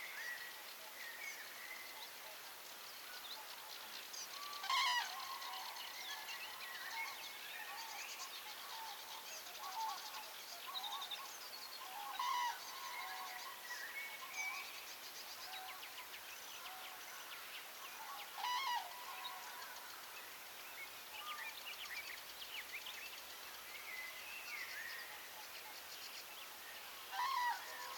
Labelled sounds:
Common Crane (Grus grus)